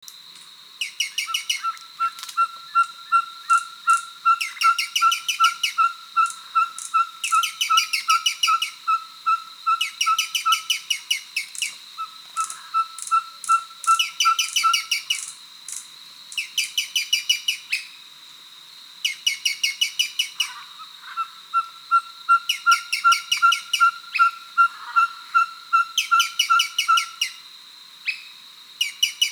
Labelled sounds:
Pearly-vented Tody-Tyrant (Hemitriccus margaritaceiventer)
- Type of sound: alarm call, song
- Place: Aquidauana, Aquidauana, Mato Grosso do Sul, Brazil
- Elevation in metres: 160
- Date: 2021-04-26 06:30